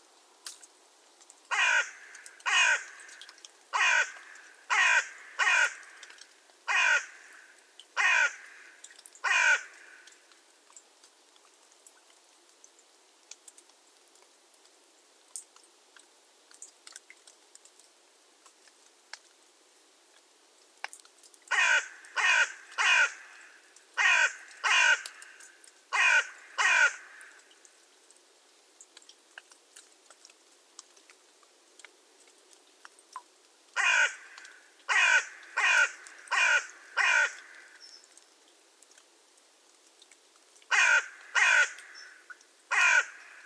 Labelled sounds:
Hooded Crow (Corvus cornix)
- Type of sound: call